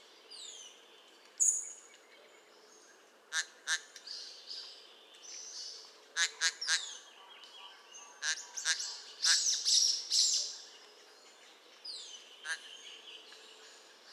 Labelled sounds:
Masked Tityra (Tityra semifasciata)
- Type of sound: call